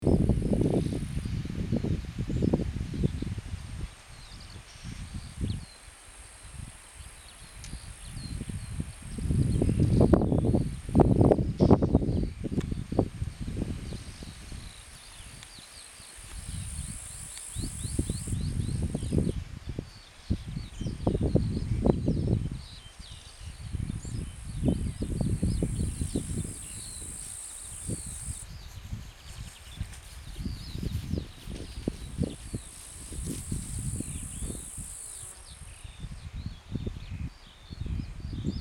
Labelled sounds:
Sedge Warbler (Acrocephalus schoenobaenus)
- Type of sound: call
- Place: Toky, Pidvolochys'kyi district, Ternopil's'ka oblast, Ukraine
- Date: 2018-06-21 19:36